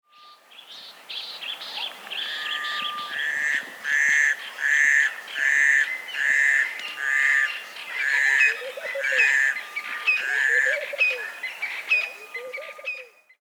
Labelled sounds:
Grey-headed Bushshrike (Malaconotus blanchoti)
- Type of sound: call
- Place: Mjejane Private Game Reserve, Hectorspruit, Mpumalanga, South Africa
- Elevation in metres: 220
- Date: 2017-07-09 08:00
- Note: A harsh screaming sound